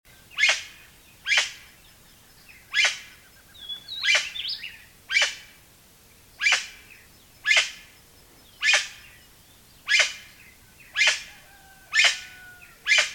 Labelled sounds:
Colombian Chachalaca (Ortalis columbiana)
- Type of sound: call
- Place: Vereda Los Bohíos, Hacienda Tintiná, Cuenca río Tapias, Guadual y borde de cañada, Colombia
- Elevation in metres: 830
- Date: 2002-03-05